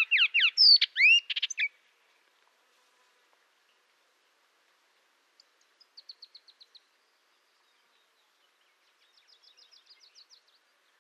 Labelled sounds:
Bullock's Oriole (Icterus bullockii)
- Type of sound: song